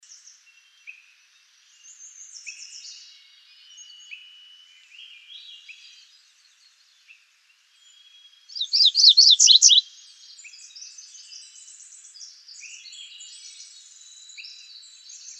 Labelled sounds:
Swainson's Thrush (Catharus ustulatus)
- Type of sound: call
- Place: 10 km N of Stewart, British Columbia, Canada
- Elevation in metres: 80
- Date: 2014-06-24 05:05